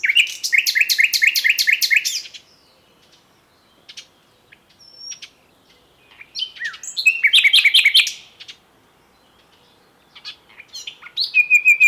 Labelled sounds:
Common Nightingale (Luscinia megarhynchos)
- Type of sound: song